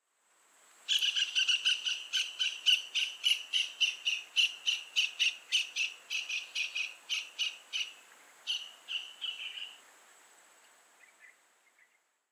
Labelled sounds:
White-throated Kingfisher (Halcyon smyrnensis)
- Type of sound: flight call
- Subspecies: perpulchra
- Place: Sala, Ho Chi Minh City, Thành phố Hồ Chí Minh, Vietnam
- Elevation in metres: 0
- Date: 2023-11-11 08:15
- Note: Single bird calling as it flew away